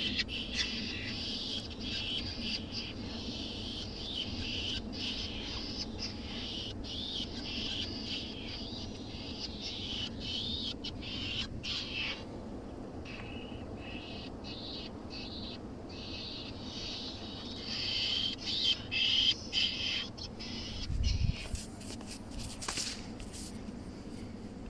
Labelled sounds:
Wedge-rumped Storm Petrel (Hydrobates tethys)